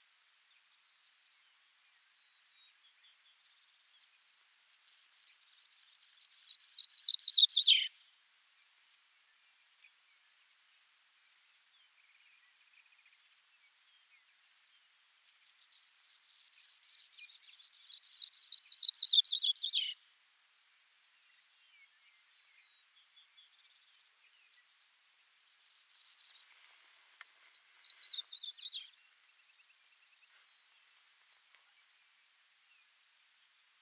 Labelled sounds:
Sprague's Pipit (Anthus spragueii)
- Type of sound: flight song